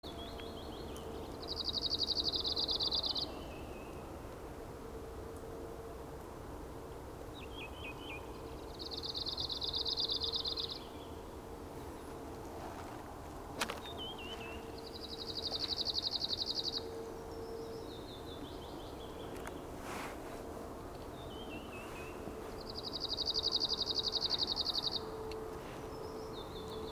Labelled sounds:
Arctic Warbler (Phylloscopus borealis)
- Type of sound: song
- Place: Noyabrsk, Gorod Noyabr'sk, Yamalo-Nenetskiy, Russian Federation
- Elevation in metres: 100
- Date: 2018-06-07 06:00